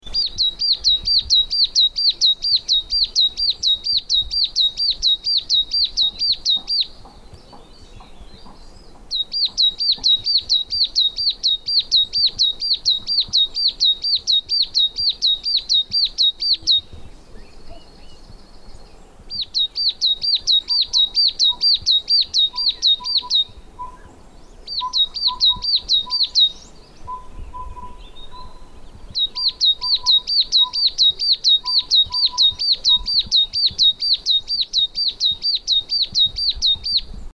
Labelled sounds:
Coal Tit (Periparus ater)
- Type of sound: song
- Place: Kilbyry, India
- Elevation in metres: 1750
- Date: 2016-03-16 09:30